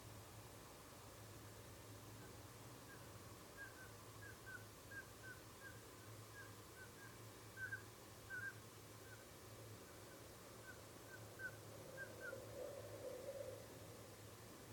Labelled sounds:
Common Scoter (Melanitta nigra)
- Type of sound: nocturnal flight call
- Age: adult
- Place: Ireland (near Waterford), Kilkenny, County Kilkenny, Ireland
- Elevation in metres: 40
- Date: 2022-04-29 00:44